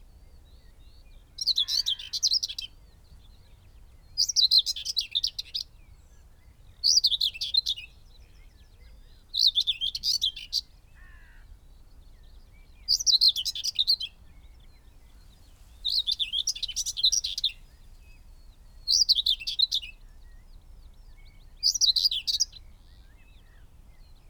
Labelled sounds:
Common Whitethroat (Curruca communis)
- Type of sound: song